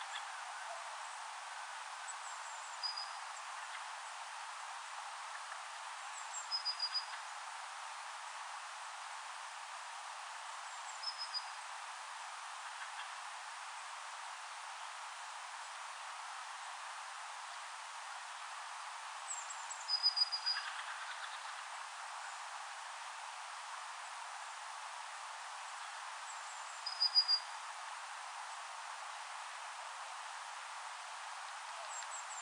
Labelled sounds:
Eurasian Blue Tit (Cyanistes caeruleus)
- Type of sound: call